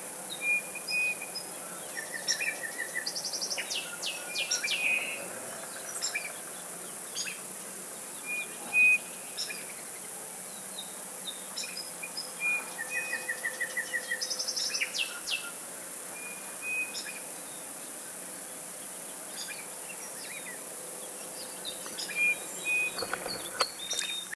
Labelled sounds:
Striped Cuckoo (Tapera naevia)
- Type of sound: song